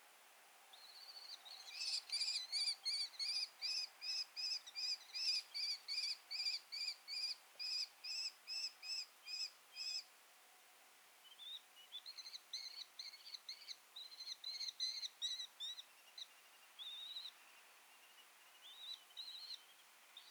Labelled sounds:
Common Kestrel (Falco tinnunculus)
- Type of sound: begging call